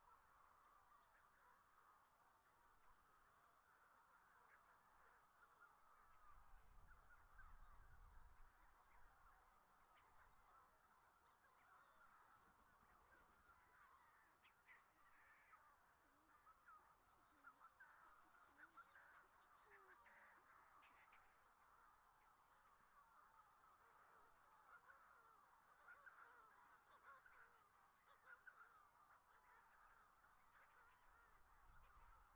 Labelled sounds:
Manx Shearwater (Puffinus puffinus)
- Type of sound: call